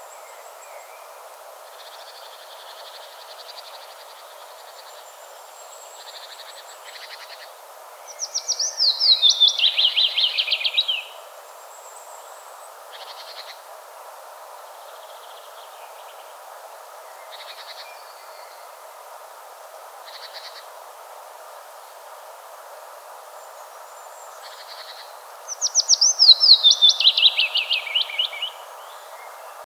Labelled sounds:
Willow Warbler (Phylloscopus trochilus)
- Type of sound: song